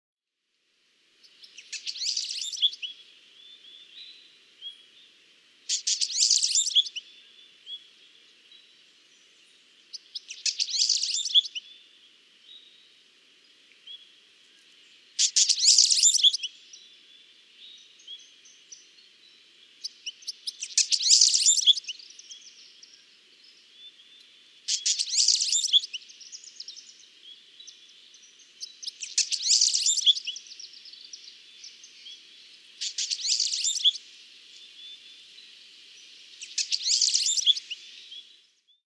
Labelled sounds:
Purple-throated Euphonia (Euphonia chlorotica)
- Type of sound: song
- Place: Calilegua NP, Jujuy, Argentina
- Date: 2013-10-20 16:00